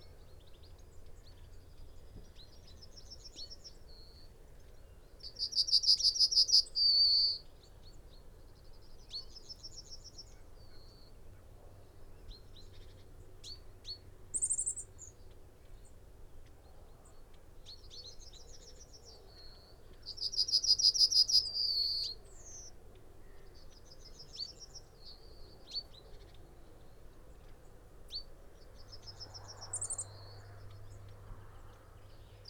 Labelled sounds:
Yellowhammer (Emberiza citrinella)
- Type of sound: song